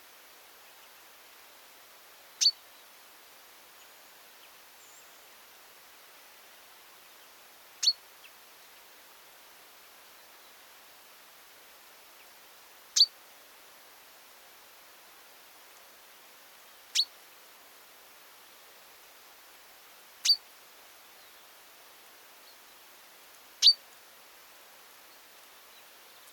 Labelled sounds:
Common Chaffinch (Fringilla coelebs)
- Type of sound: call